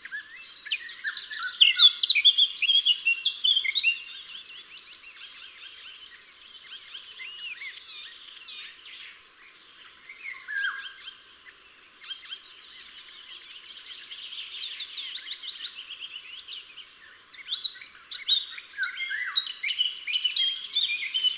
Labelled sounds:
Eurasian Golden Oriole (Oriolus oriolus)
- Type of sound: song